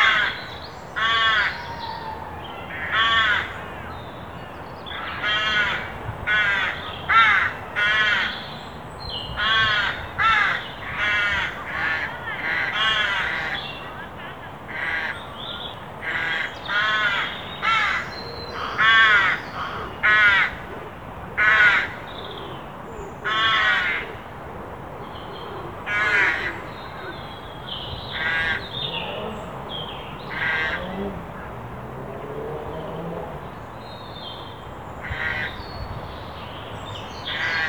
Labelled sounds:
Rook (Corvus frugilegus)